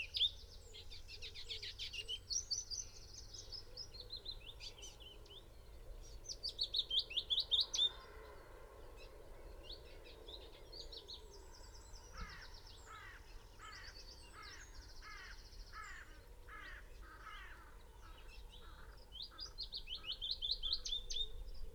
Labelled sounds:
Willow Warbler (Phylloscopus trochilus)